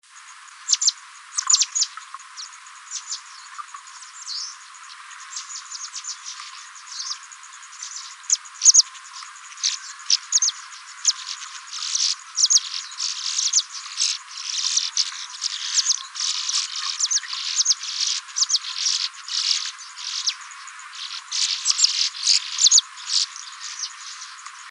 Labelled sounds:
Black-collared Swallow (Pygochelidon melanoleuca)
- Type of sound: call
- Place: São Gabriel da Cachoeira, Amazonas, Brazil
- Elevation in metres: 70
- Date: 1998-12-19 15:45
- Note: Sand banks and rocks in Rio Negro